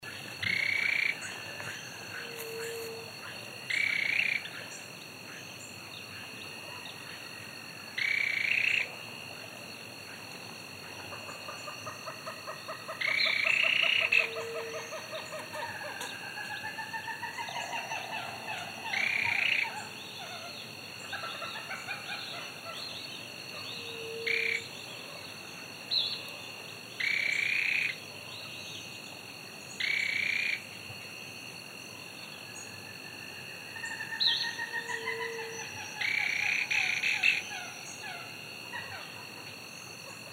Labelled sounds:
Yellow Tyrannulet (Capsiempis flaveola)
- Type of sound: call, song
- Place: Reserva Ecológica de Guapi Açu (REGUA), RJ, Brazil
- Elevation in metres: 30
- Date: 2014-10-14 06:18
- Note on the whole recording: Continuation of XC253140. Trilly chatter from a bird along Yellow Trail. Very obvious Euler's in foreground, but not the target. Noise below 100Hz and in 5-6kHz bandpass (insects) filtered. Signal amplified several dB